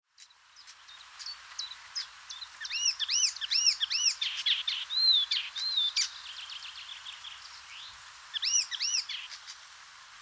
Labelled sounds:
Icterine Warbler (Hippolais icterina)
- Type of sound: song
- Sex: male
- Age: adult
- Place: Chaam, Alphen-Chaam, Noord-Brabant, Netherlands
- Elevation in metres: 10
- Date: 2019-05-12 10:00